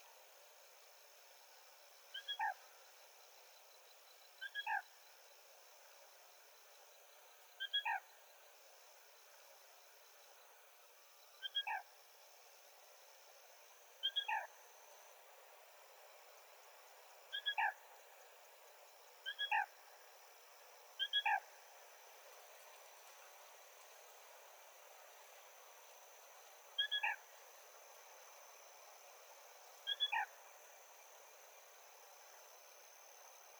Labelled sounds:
Black Rail (Laterallus jamaicensis)
- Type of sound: song